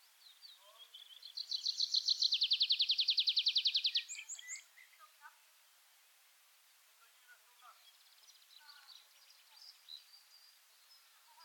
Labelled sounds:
Tree Pipit (Anthus trivialis)
- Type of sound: song